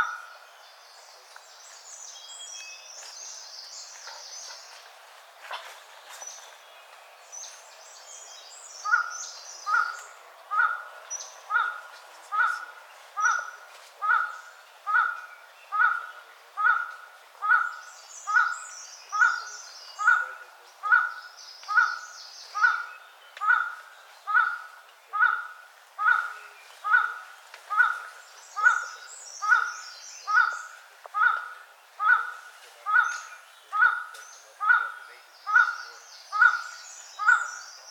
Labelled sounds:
Highland Tinamou (Nothocercus bonapartei)
- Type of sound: song